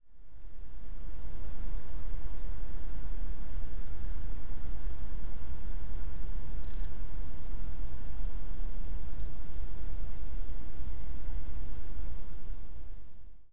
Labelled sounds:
Mistle Thrush (Turdus viscivorus)
- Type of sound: call, flight call
- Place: Robertsfors Ö, Robertsfors Municipality, Västerbottens län, Sweden
- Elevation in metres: 0
- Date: 2022-10-14 07:00